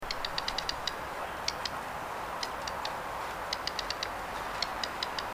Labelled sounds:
Black Redstart (Phoenicurus ochruros)
- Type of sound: call
- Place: Esparreguera, Baix Llobregat, Catalunya, Spain
- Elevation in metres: 240
- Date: 2020-11-22 17:30
- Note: Urban habitat, noisy background